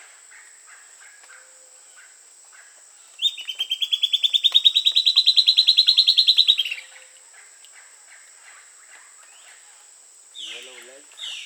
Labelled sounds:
Silvered Antbird (Sclateria naevia)
- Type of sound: song